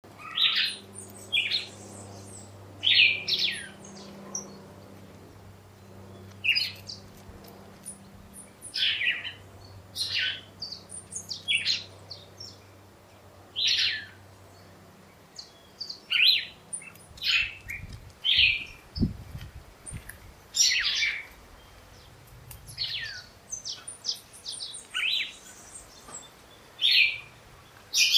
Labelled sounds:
Red-cowled Cardinal (Paroaria dominicana)
- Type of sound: song
- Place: Reserva do Setor Sítio de Recreio Caraíbas-Goiânia, Goiás, Brazil
- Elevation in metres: 750
- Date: 2018-04-09 10:15